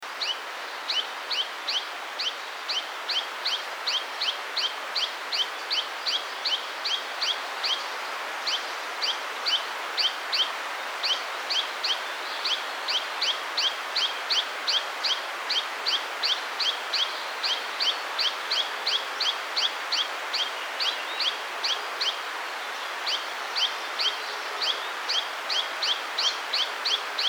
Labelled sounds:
Chinese Nuthatch (Sitta villosa)
- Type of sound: call
- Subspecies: bangsi
- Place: Below Long Lake, Jiuzhaigou National Park, Sichuan, China
- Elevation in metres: 3000
- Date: 2013-06-05 14:35